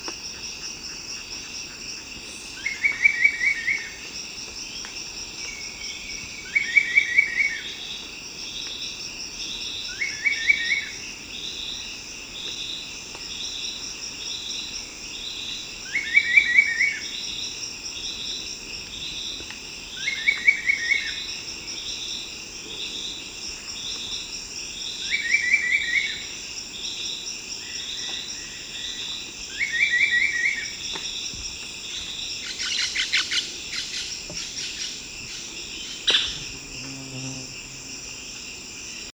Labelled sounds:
Bright-rumped Attila (Attila spadiceus)
- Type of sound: two different calls